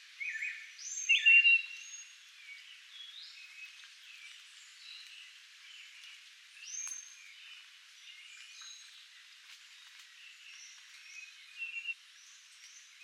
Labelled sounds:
Singing Quail (Dactylortyx thoracicus)
- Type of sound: song